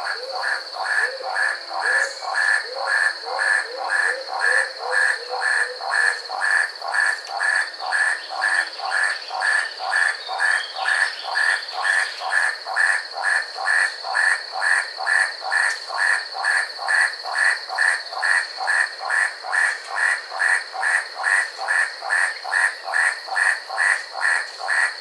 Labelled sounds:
White-striped Forest Rail (Rallicula leucospila)
- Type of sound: song